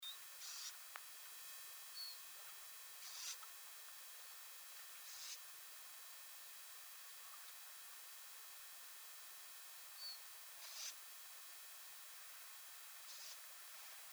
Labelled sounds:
Jerdon's Bush Chat (Saxicola jerdoni)
- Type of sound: call
- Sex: male
- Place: Inle Lake, Myanmar
- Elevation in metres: 900
- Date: 2014-12-11 08:02
- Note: Calling from the top of a reed stem